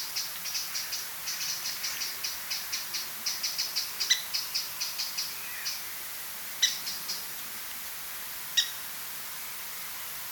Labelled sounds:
Water Rail (Rallus aquaticus)
- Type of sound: call